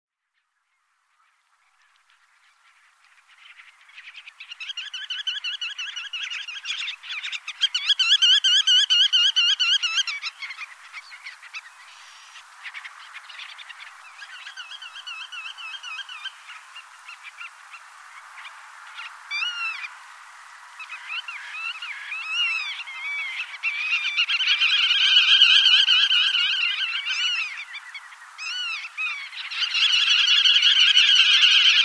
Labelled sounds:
Black-tailed Godwit (Limosa limosa)
- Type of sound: flight call
- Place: Laarne, East Flanders, Flemish Region, Belgium
- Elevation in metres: 0
- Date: 2011-03-19 10:00